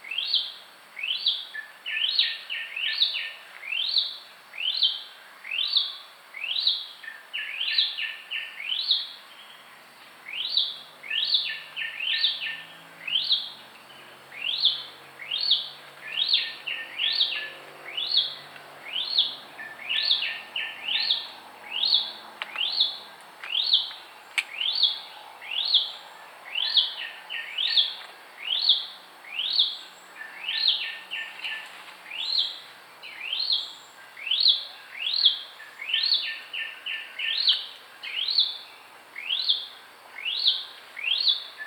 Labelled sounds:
Dark-necked Tailorbird (Orthotomus atrogularis)